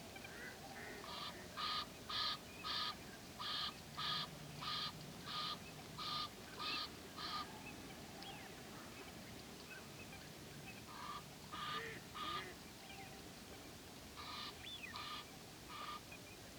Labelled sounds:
Egyptian Goose (Alopochen aegyptiaca)
- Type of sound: nocturnal flight call
- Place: Radonvilliers, Aube, Grand Est, France
- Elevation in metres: 140
- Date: 2022-01-01 00:00